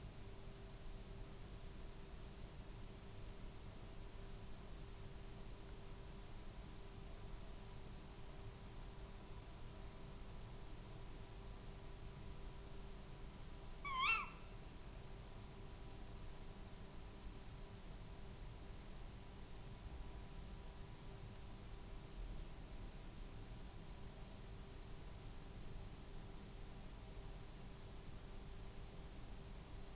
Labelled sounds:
Tawny Owl (Strix aluco)